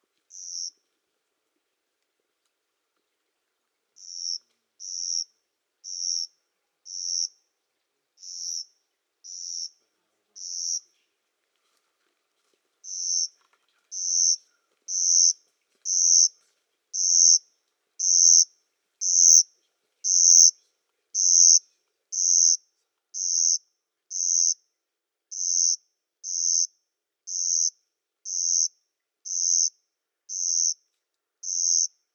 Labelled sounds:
Baikal Bush Warbler (Locustella davidi)
- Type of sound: song
- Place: Irkutsky District, Irkutskaya oblast, Russian Federation
- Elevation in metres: 550
- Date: 2019-06-17 21:00